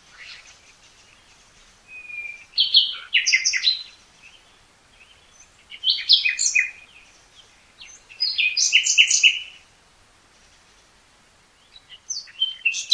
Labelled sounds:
Common Nightingale (Luscinia megarhynchos)
- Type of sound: song